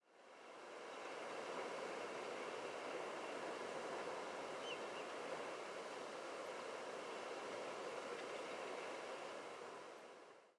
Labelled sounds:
Little Ringed Plover (Charadrius dubius)
- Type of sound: nocturnal flight call
- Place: Landsort, Nynäshamn Municipality, Stockholms län, Sweden
- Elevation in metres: 10
- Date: 2022-07-16 01:00